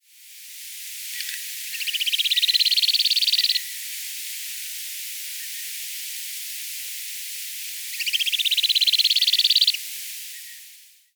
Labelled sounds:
Cordilleran Canastero (Asthenes modesta)
- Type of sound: call
- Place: Parinacota, XV Region, Chile
- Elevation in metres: 4400
- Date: 2019-08-03 10:00